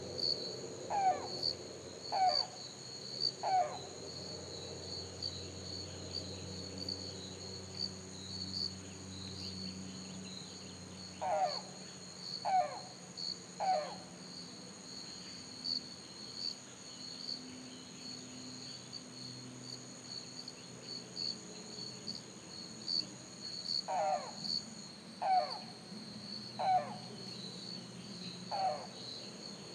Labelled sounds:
Yellow-billed Cuckoo (Coccyzus americanus)
- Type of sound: call
- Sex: female
- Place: Palo Verde Ecological Reserve, Riverside County, California, United States
- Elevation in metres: 90
- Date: 2012-08-03 05:00
- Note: Banded female giving "coo" call at dawn from roost tree